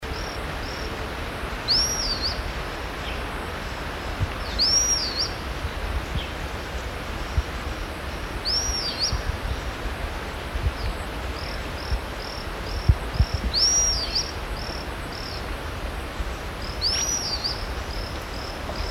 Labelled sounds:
Double-toothed Kite (Harpagus bidentatus)
- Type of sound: call
- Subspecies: fasciatus
- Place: Esmeraldas: Río Canandé/Río de Graci: 2 km N Puerto Nuevo, Ecuador
- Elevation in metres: 400
- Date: 2003-03-22 13:40